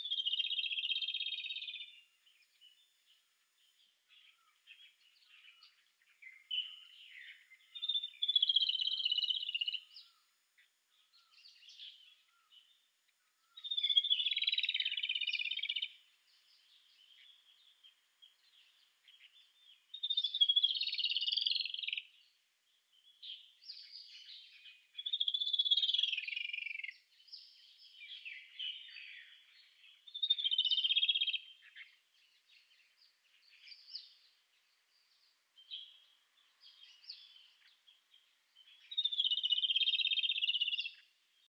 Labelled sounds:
Rufous-tailed Robin (Larvivora sibilans)
- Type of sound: song